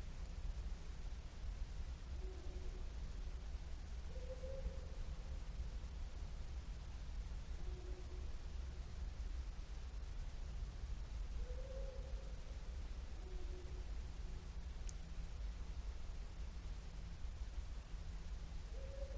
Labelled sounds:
Eurasian Eagle-Owl (Bubo bubo)
- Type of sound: song